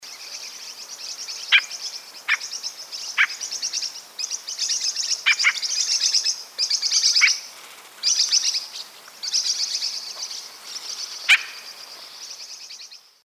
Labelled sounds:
Cobalt-rumped Parrotlet (Forpus xanthopterygius)
- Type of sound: flight call
- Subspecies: flavissimus
- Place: Jeremoabo, Brazil
- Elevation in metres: 300
- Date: 2001-11-18 05:51